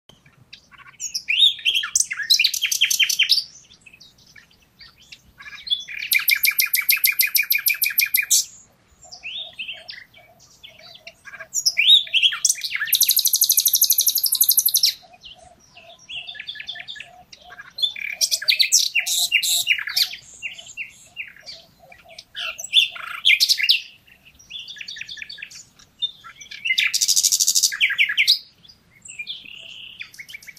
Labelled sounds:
Common Nightingale (Luscinia megarhynchos)
- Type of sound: song
- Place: Oder-Spree (near Storkow (Mark)), Brandenburg, Germany
- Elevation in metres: 30
- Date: 2016-04-16 06:20